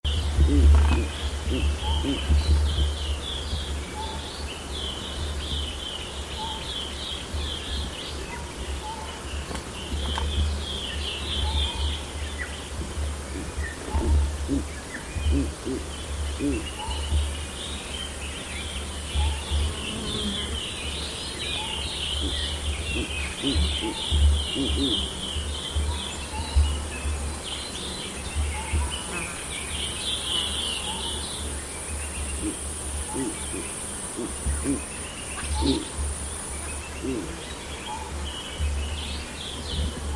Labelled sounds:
Verreaux's Eagle-Owl (Bubo lacteus)
- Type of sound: call
- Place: Kirkwood (near Alexandria), Western District, Eastern Cape, South Africa
- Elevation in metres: 200
- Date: 2015-01-17 05:00
- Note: This owl was recorded during the dawn chorus in mid summer from trees near the edge of a forest